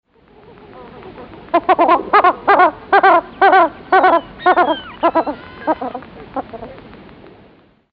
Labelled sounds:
Red-fronted Coot (Fulica rufifrons)
- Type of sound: song
- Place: La Verdosa, 25 de Mayo, Buenos Aires, Argentina
- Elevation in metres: 25
- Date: 2001-10-20